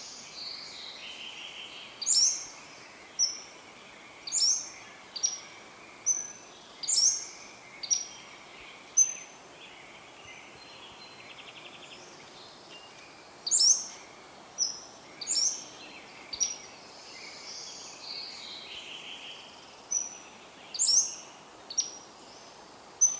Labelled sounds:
Pacific-slope Flycatcher (Empidonax difficilis)
- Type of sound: song